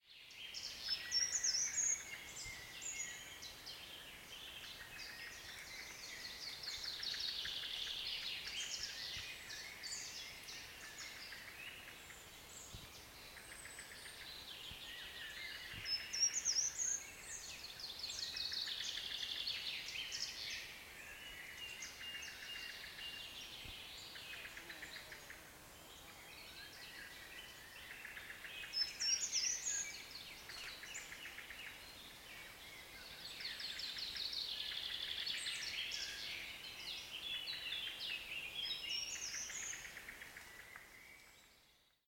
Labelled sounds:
Short-toed Treecreeper (Certhia brachydactyla)
- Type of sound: song
- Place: Naturpark Stromberg-Heuchelberg, Baden-Württemberg, Germany
- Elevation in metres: 380
- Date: 2016-05-31
- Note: Can't remember exact location